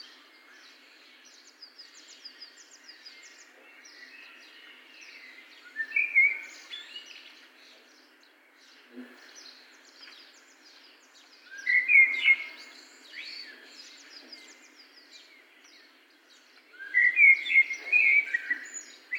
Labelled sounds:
Common Blackbird (Turdus merula)
- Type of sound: song